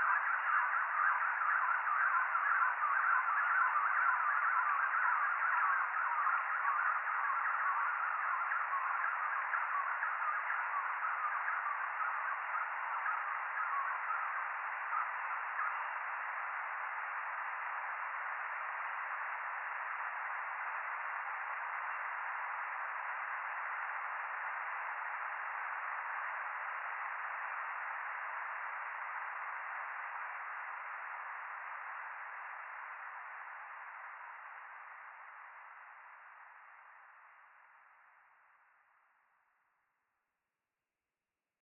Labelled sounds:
Chestnut Wood Quail (Odontophorus hyperythrus)
- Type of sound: call